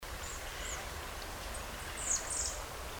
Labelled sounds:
Hawfinch (Coccothraustes coccothraustes)
- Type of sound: call
- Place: Warszawa (near Warsaw), Warszawa, Mazowieckie, Poland
- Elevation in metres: 80
- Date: 2012-11-27 13:00
- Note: fighting with bicks